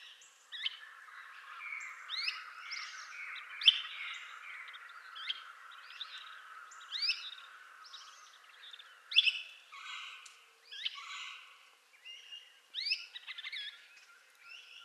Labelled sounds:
Nutting's Flycatcher (Myiarchus nuttingi)
- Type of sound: dawn song